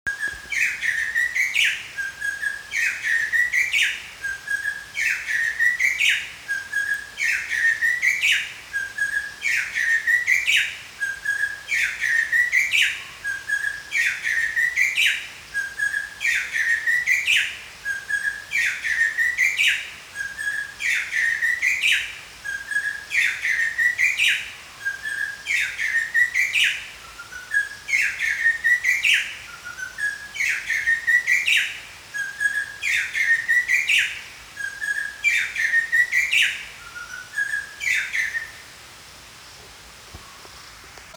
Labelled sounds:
Sri Lanka Spurfowl (Galloperdix bicalcarata)
- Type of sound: call
- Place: Sinharaja Forest Reserve, Sri Lanka
- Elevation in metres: 650
- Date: 2017-02-16 06:48